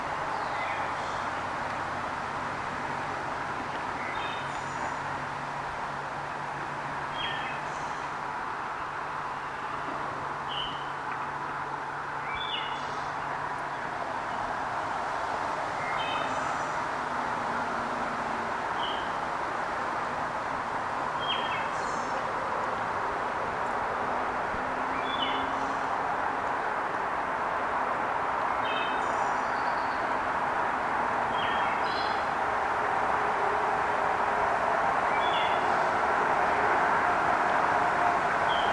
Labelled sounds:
Wood Thrush (Hylocichla mustelina)
- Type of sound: call, song
- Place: Yard, Croton, New York, United States
- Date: 2019-05-24 19:49
- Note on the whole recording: Very pleasant surprise; very unexpected migrants. First for the yard. One or possibly two birds